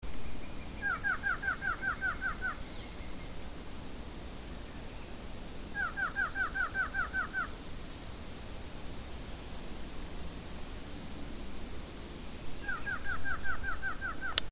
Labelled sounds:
Variable Antshrike (Thamnophilus caerulescens)
- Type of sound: song
- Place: Botucatu, São Paulo, Brazil
- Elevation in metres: 850
- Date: 2016-01-29 09:00